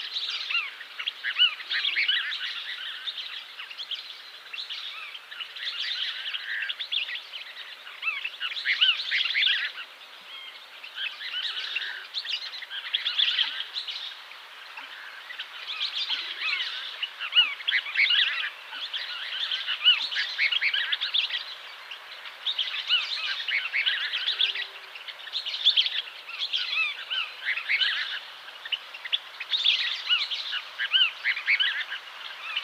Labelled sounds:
Cassin's Kingbird (Tyrannus vociferans)
- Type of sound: dawn song